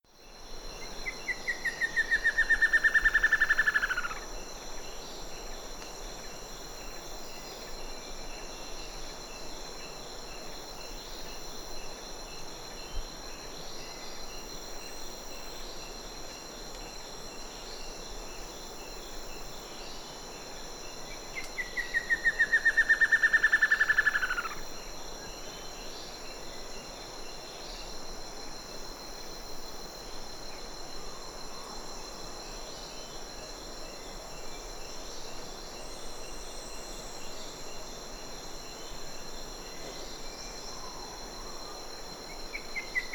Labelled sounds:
Scarlet-rumped Trogon (Harpactes duvaucelii)
- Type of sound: song
- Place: Sarawak; Sri Aman Division, Batang Ai National Park, Lubang Baya field station, Malaysia
- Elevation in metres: 150
- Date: 2017-09-29 08:10
- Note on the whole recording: Field Number: SWK2017 JRS 26